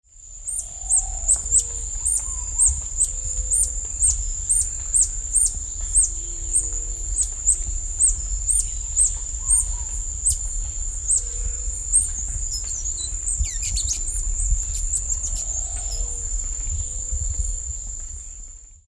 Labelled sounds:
Stripe-throated Hermit (Phaethornis striigularis)
- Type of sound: call, song
- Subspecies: subrufescens
- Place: Esmeraldas: Playa de Oro, village and vicinity, Río Santiago, Ecuador
- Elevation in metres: 60
- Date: 1996-09-26